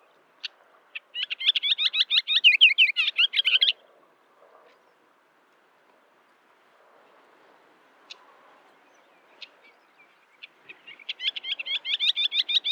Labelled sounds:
Booted Warbler (Iduna caligata)
- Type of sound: call, song
- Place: Korgalzhyn nature reserve, Aqmola province, Kazakhstan
- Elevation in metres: 330
- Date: 2009-05-18 08:30
- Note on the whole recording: Sparse, low riverine shrub. Normalised, 8dB NR, 12dB HP 800Hz